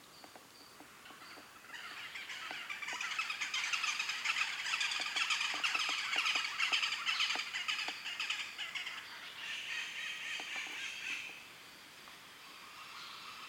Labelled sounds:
Black-headed Woodpecker (Picus erythropygius)
- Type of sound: call
- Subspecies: nigrigenis
- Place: Huai Kha Kaeng W.S., Thailand
- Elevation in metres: 200
- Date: 2019-07-21 14:50